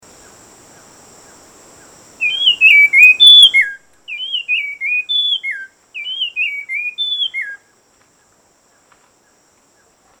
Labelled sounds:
Sooty-headed Wren (Pheugopedius spadix)
- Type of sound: song
- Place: RNA Las Tangaras, Choco, Colombia
- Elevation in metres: 750
- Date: 2017-08-15 10:00